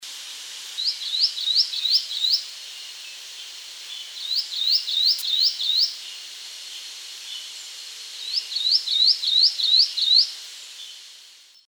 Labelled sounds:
Rufous-crowned Greenlet (Hylophilus poicilotis)
- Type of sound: song
- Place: Sao Francisco de Paula, Brazil
- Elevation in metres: 960
- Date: 2002-11-27 06:36
- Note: Submontane forest. After playback